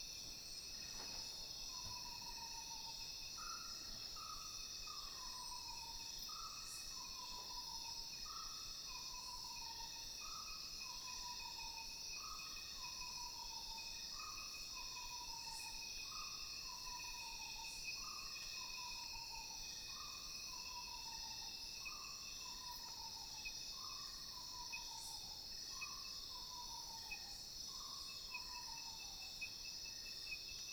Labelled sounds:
Latham's Francolin (Peliperdix lathami)
- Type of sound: song
- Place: Gola Rainforest NP, Sierra Leone
- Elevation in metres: 280
- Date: 2023-02-03 05:31